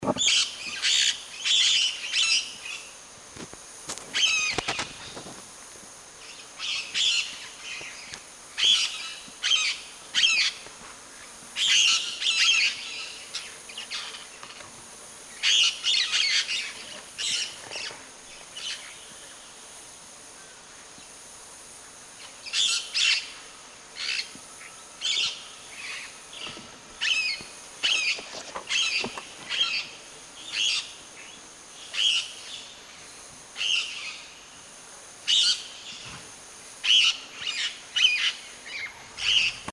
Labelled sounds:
White-crowned Parrot (Pionus senilis)
- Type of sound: call
- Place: Chan Chich lodge, Belize
- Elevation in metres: 100
- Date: 1994-02-24
- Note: Natural calls from perched group